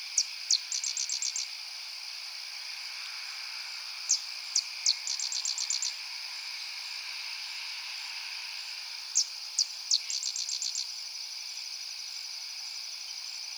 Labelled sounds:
Sedge Wren (Cistothorus stellaris)
- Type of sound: song